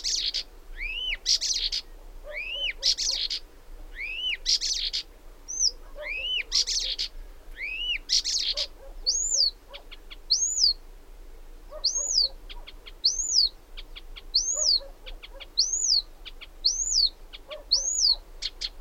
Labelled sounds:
Blyth's Reed Warbler (Acrocephalus dumetorum)
- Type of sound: song